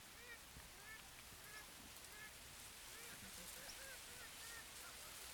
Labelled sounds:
Western Swamphen (Porphyrio porphyrio)
- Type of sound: call
- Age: adult
- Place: Saintes-Maries-de-la-Mer, Bouches-du-Rhône, Provence-Alpes-Côte d'Azur, France
- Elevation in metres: 0
- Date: 2020-10-18 18:06
- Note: Many different individuals at this place, i heard a lot of interaction and probable social calls